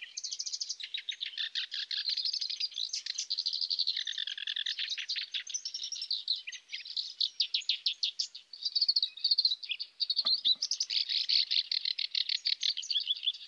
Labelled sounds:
Black-browed Reed Warbler (Acrocephalus bistrigiceps)
- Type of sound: song